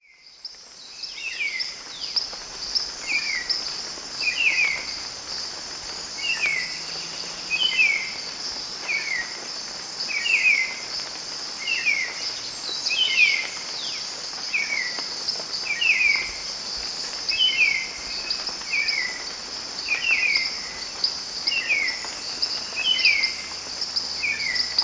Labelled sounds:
Scarlet-rumped Cacique (Cacicus microrhynchus)
- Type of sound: song?
- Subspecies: microrhynchus
- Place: Esquinas Rainforest Lodge, La Gamba, Puntarenas, Costa Rica
- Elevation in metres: 90
- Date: 2023-07-03 05:14
- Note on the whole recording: Unseen voice recorded in humid forest near a road